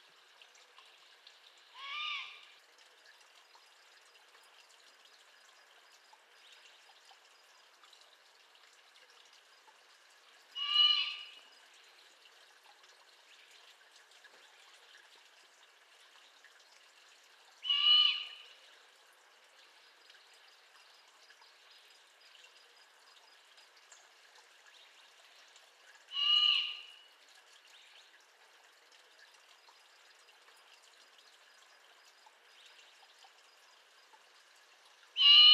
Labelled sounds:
Great Horned Owl (Bubo virginianus)
- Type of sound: begging call